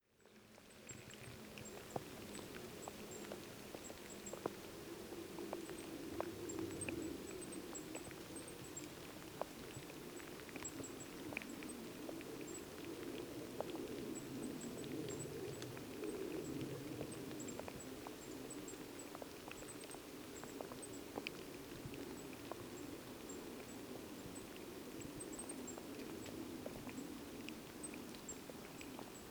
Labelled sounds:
Goldcrest (Regulus regulus)
- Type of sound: call
- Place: Naturpark Stromberg-Heuchelberg, Baden-Württemberg, Germany
- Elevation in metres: 300
- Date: 2019-01-27 16:49
- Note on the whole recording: Two Goldcrests foraging in brush / young growth low over ground. Mainly deciduous forest close to a patch of Fir forest. Rain. High-pass filter 1000 Hz 6 dB